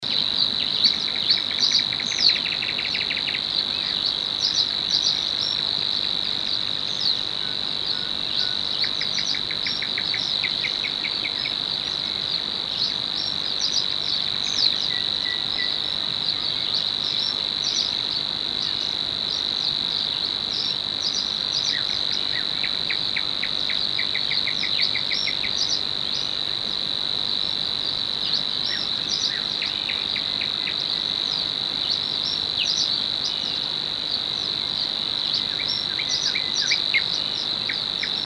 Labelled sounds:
Savi's Warbler (Locustella luscinioides)
- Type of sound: song
- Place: Turku, Åbo, Southwest Finland, Finland
- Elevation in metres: 0
- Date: 2001-05-04 00:00